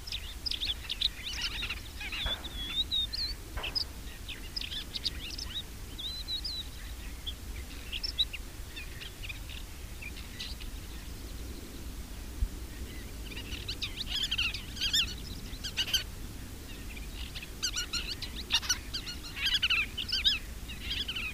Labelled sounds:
Crested Lark (Galerida cristata)